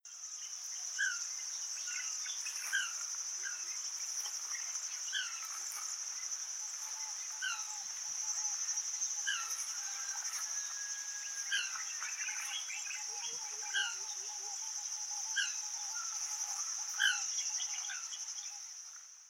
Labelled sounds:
Little Green Woodpecker (Campethera maculosa)
- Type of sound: call
- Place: Diembéring, Oussouye, Casamance, Senegal
- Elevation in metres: 10
- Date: 2016-10-15 10:30
- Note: Soft whirring calls, presumably by juvenile(s) (begging?), near forest edge